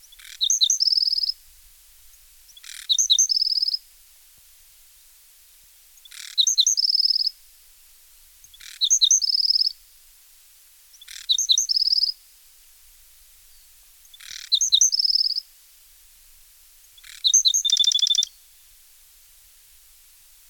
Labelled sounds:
Black-throated Sparrow (Amphispiza bilineata)
- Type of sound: song